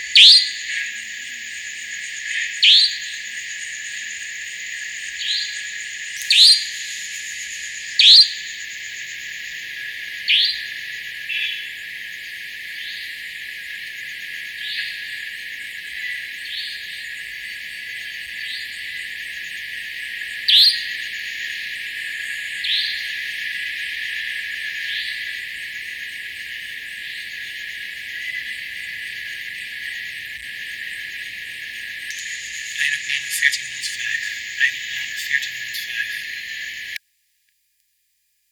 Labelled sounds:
Savanna Nightjar (Caprimulgus affinis)
- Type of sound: song